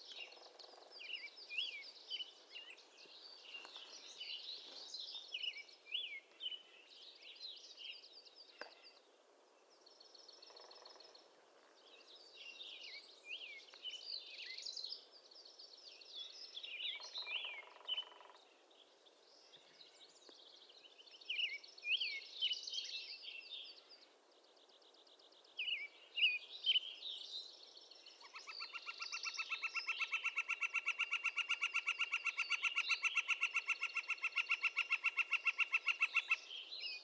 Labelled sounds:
Northern Flicker (Colaptes auratus)